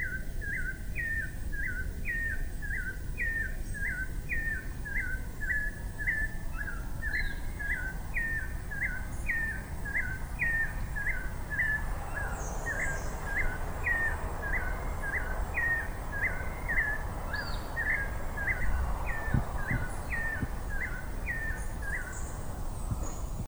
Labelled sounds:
Forest Thrush (Turdus lherminieri)
- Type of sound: Song